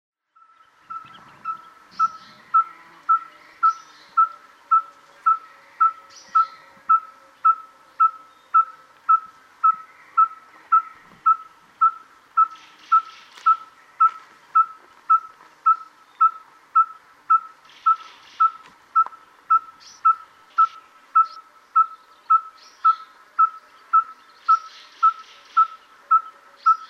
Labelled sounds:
Red-fronted Tinkerbird (Pogoniulus pusillus)
- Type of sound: song
- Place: Sof Omar, Ethiopia
- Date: 2015-12-11 10:00